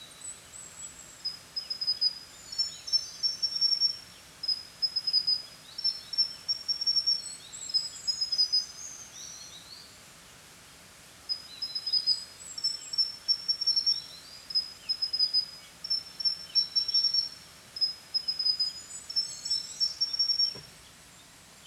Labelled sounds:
Spotted Elachura (Elachura formosa)
- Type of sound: song
- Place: Emei Peak, Sanming, Fujian, China
- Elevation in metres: 1500
- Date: 2023-06-20 07:00